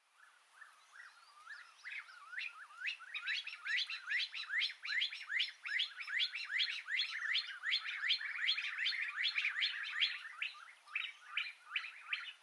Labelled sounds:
Stone Partridge (Ptilopachus petrosus)
- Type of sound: song
- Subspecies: petrosus
- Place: Plateau NE of Coyah, Guinea
- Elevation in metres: 260
- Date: 2016-09-03 13:00
- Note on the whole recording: Several birds calling from grassy area on plateau